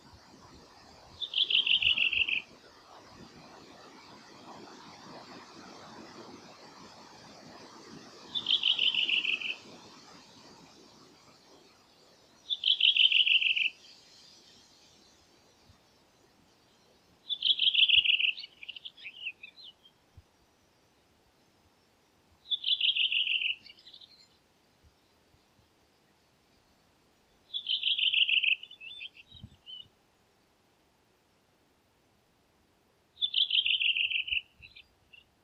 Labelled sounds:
Redwing (Turdus iliacus)
- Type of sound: song
- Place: Umeå, Västerbotten County, Sweden
- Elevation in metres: 20
- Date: 2013-06-22 23:30
- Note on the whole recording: Some kind of thrush?